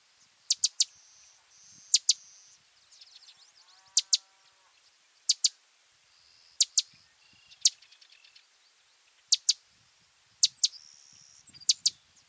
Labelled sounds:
Sedge Wren (Cistothorus stellaris)
- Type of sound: call